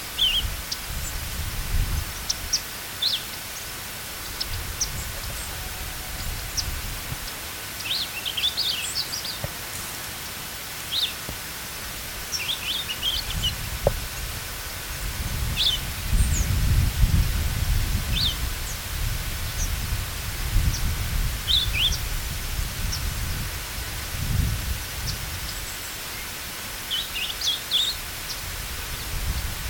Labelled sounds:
Blue-headed Vireo (Vireo solitarius)